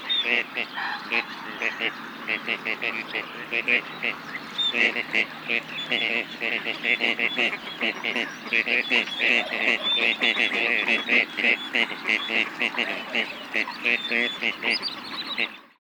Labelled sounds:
Gadwall (Mareca strepera)